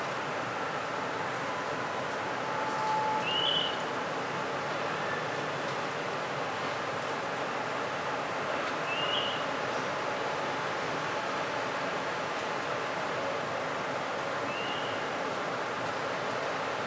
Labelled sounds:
Water Rail (Rallus aquaticus)
- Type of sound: call, flight call, nocturnal flight call
- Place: Montpellier, Hérault, Occitanie, France
- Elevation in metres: 40
- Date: 2024-04-12 22:11